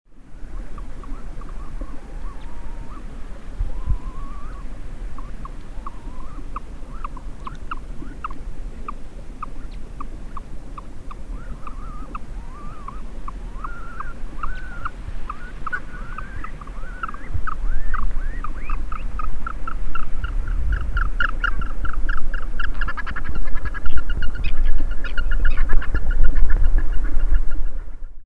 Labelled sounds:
Andean Goose (Chloephaga melanoptera)
- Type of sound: call
- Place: Layamani area, Japumayo Valley, Cusco, Peru
- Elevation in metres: 4150
- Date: 2009-06-15 10:10
- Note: Pair taking flight